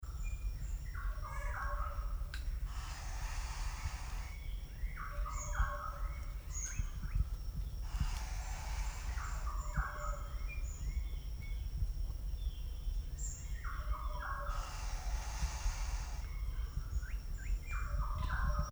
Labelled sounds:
Ochre-breasted Catbird (Ailuroedus stonii)
- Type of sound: call
- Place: Varirata National Park, National Capital District, Papua New Guinea
- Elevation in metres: 850
- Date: 2017-07-22 11:00